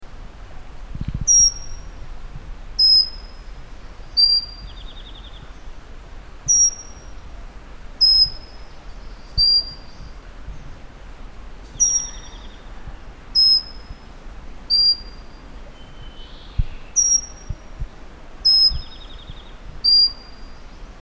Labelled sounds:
Pygmy Cupwing (Pnoepyga pusilla)
- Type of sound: song
- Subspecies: pusilla
- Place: Tonkin; Fansipan Mts., near Sapa, O Qui Ho, Vietnam
- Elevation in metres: 1800
- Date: 2011-02-26 14:53